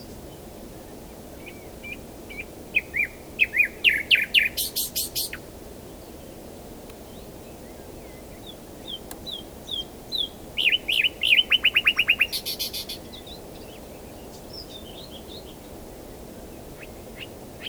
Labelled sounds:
Common Nightingale (Luscinia megarhynchos)
- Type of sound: song